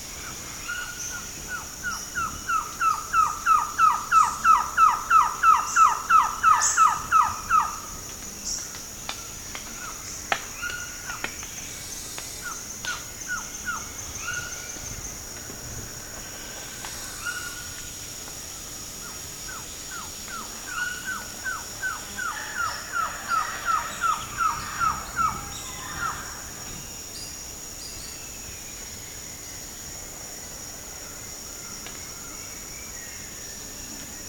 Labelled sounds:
Green-backed Trogon (Trogon viridis)